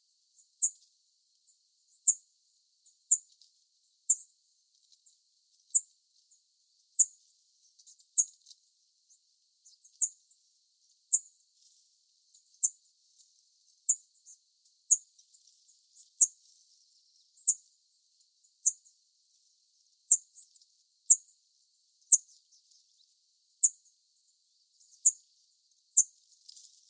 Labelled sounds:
Pale-headed Brushfinch (Atlapetes pallidiceps)
- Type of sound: call
- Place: Reserva Yunguilla, Azuay, Ecuador
- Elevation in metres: 1800
- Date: 2015-07-25 08:30